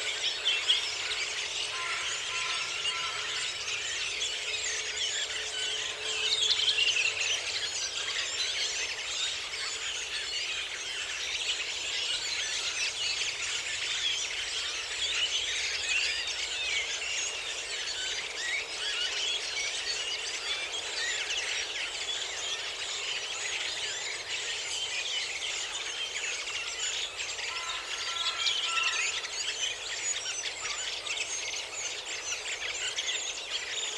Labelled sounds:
Redwing (Turdus iliacus)
- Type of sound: song